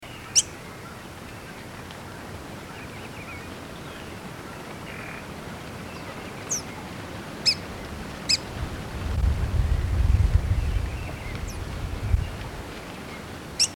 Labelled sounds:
Seven-colored Tanager (Tangara fastuosa)
- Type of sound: call
- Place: Quebrangulo, Alagoas, Brazil
- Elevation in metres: 440
- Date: 2006-08-25 15:50